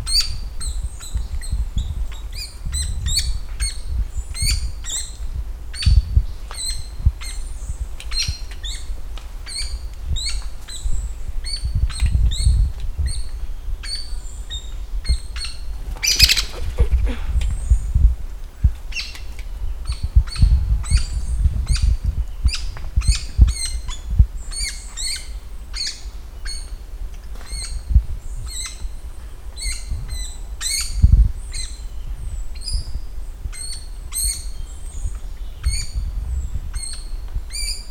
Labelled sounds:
Hairy Woodpecker (Leuconotopicus villosus)
- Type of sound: song